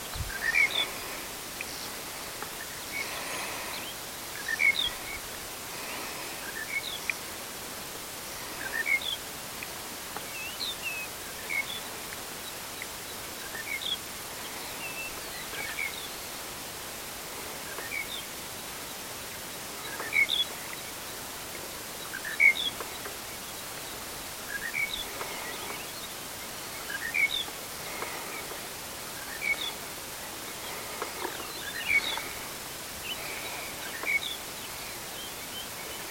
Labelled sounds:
Monotonous Lark (Mirafra passerina)
- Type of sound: song
- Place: Grahamstown, Western District, Eastern Cape, South Africa
- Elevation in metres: 480
- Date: 2017-11-23 08:00
- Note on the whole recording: One of 4 birds recorded for the first time in the Eastern Cape